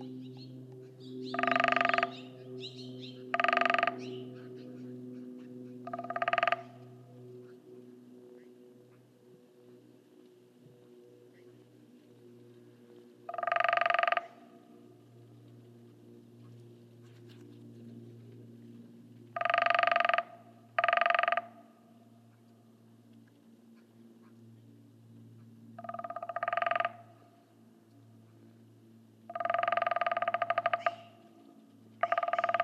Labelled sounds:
Arizona Woodpecker (Leuconotopicus arizonae)
- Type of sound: drumming